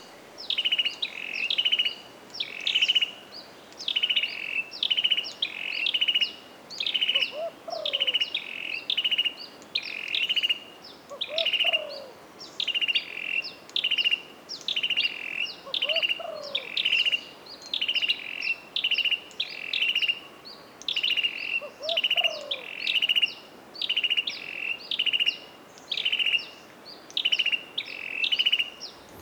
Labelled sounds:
Dark-necked Tailorbird (Orthotomus atrogularis)
- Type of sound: duet, song
- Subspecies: nitidus
- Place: Bang Kachao, Samut Prakan, Thailand
- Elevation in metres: 0
- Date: 2017-02-17 11:20